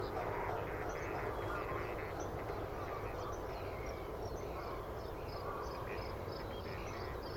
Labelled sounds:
Gadwall (Mareca strepera)
- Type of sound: song
- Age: adult
- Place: Peine (near Ilsede), Niedersachsen, Germany
- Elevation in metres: 60
- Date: 2021-05-08 06:29
- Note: Olympus LS-P2 - recording not modified. Recorded at lowlands with dense reed